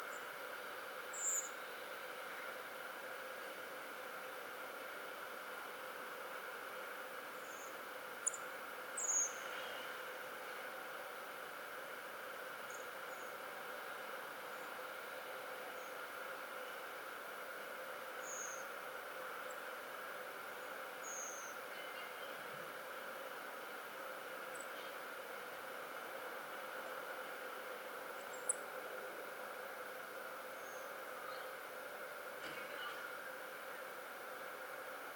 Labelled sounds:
Redwing (Turdus iliacus)
- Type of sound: call, flight call, nocturnal flight call
- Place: El Prat de Llobregat (Barcelona), Catalunya, Spain
- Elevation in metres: 0
- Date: 2019-10-30 02:30